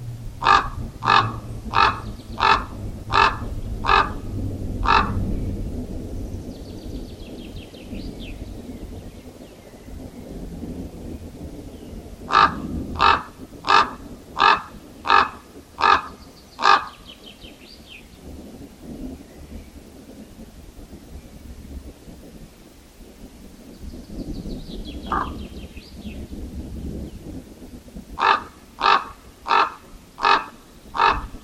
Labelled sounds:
Northern Raven (Corvus corax)
- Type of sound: call